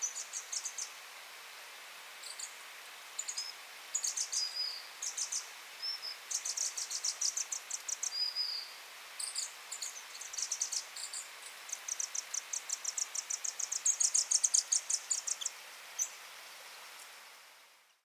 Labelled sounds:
Manipur Fulvetta (Fulvetta manipurensis)
- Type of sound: call